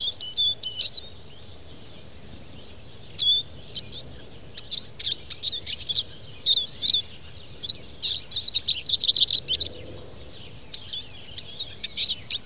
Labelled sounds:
Eurasian Siskin (Spinus spinus)
- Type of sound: call, song
- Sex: male
- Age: adult
- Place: Rocchette di Fazio, Grosseto, Italy
- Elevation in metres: 420
- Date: 2020-02-24 16:36
- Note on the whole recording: The recording is original, no modification has been made. Present in a small village quietly perched in a leafless tree. Recorded from 10 meters